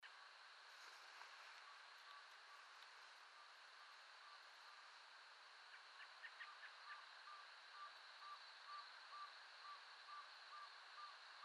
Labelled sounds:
Northern Saw-whet Owl (Aegolius acadicus)
- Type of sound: song
- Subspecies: acadicus
- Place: Kingston Canyon, Toiyabe Range, Nevada, United States
- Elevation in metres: 2100
- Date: 2018-06-06 20:49